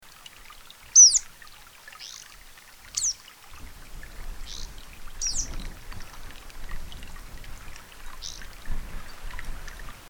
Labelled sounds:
Churring Cisticola (Cisticola njombe)
- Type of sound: call
- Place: Chelinda camp area, Nyika NP, Rumphi, Northern Region, Malawi
- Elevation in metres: 2300
- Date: 2023-10-05